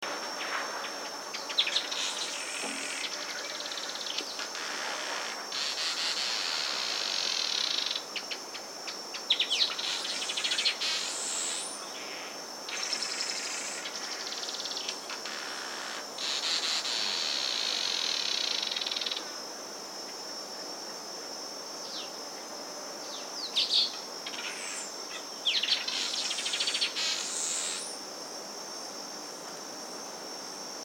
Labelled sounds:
Southern Masked Weaver (Ploceus velatus)
- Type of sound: song
- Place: Benfontijn Gamereserve, Lejweleputswa, Free State, South Africa
- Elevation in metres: 1200
- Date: 2013-01-05